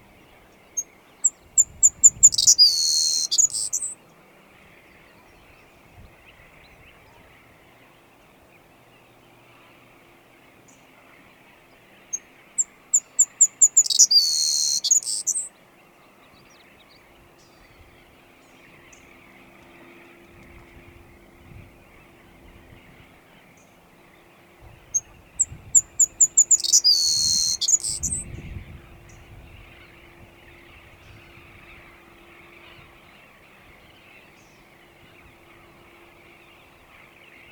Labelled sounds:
Savannah Sparrow (Passerculus sandwichensis)
- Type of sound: song